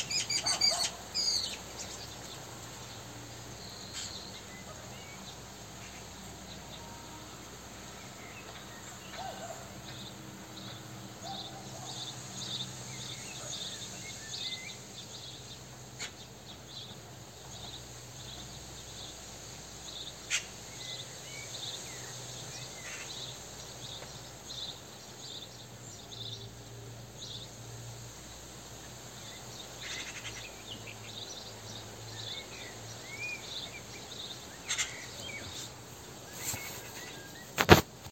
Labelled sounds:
Eurasian Magpie (Pica pica)
- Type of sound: call